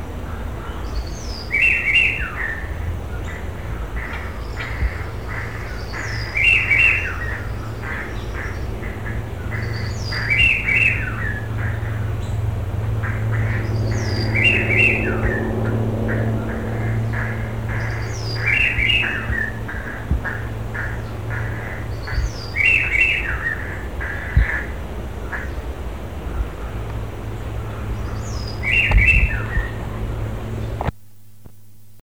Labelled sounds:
White-breasted Wood Wren (Henicorhina leucosticta)
- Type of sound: song